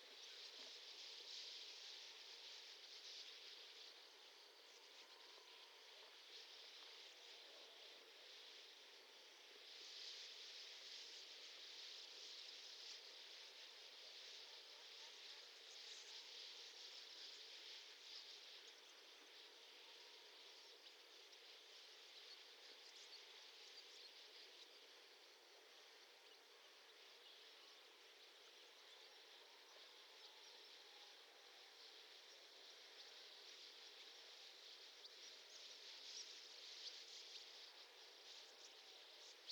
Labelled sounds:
Sand Martin (Riparia riparia)
- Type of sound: flight call